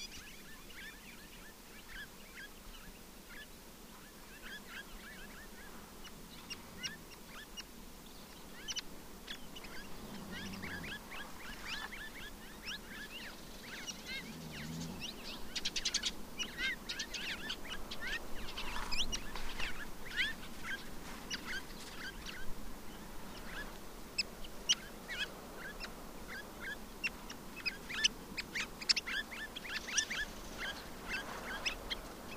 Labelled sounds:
Mongolian Finch (Bucanetes mongolicus)
- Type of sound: call